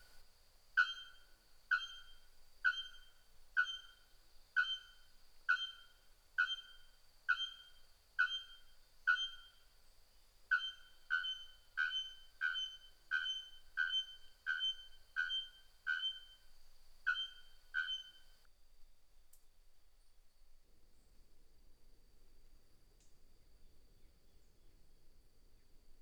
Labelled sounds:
Bare-throated Bellbird (Procnias nudicollis)
- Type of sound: song